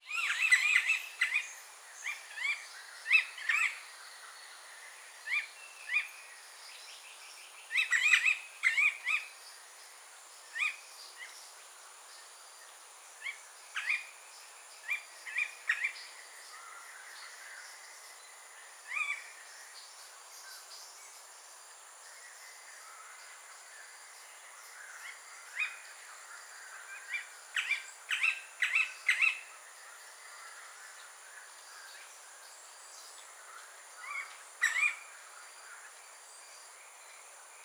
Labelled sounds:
Banded Woodpecker (Chrysophlegma miniaceum)
- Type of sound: call, song
- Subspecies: malaccense
- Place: Dairy Farm Nature Park, Singapore
- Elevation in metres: 40
- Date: 2023-01-28 09:00